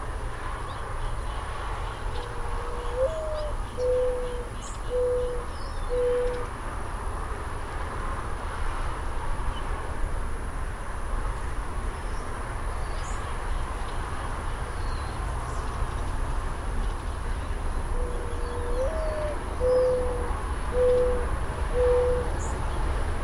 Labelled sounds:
Mourning Dove (Zenaida macroura)
- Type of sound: song